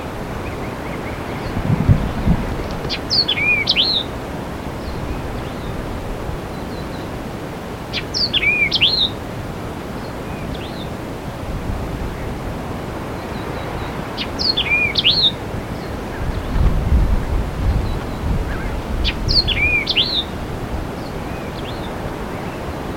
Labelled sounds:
White-eyed Vireo (Vireo griseus)
- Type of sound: song